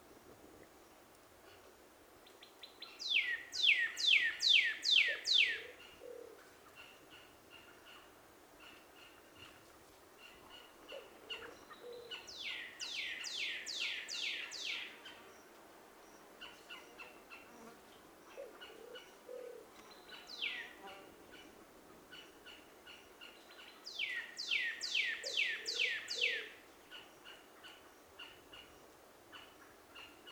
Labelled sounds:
Northern Cardinal (Cardinalis cardinalis)
- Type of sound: song